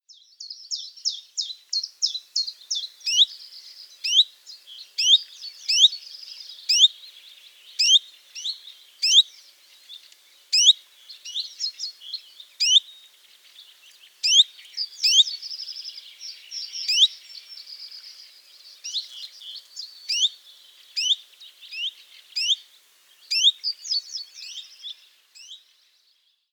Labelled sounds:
Common Chiffchaff (Phylloscopus collybita)
- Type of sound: call
- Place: Hammervatnet, Levanger, Nord-Trøndelag, Norway
- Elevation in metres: 30
- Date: 2015-05-13 11:30